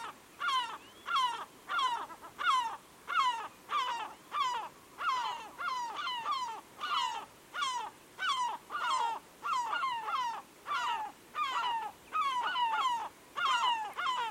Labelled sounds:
European Herring Gull (Larus argentatus)
- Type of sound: call